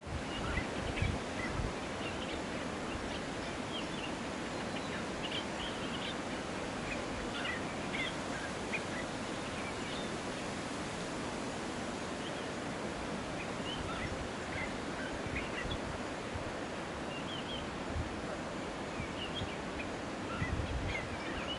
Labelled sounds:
Olive-headed Greenbul (Arizelocichla olivaceiceps)
- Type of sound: song
- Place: Zomba, Southern Region, Malawi
- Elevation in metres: 1500
- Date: 2015-09-12 10:00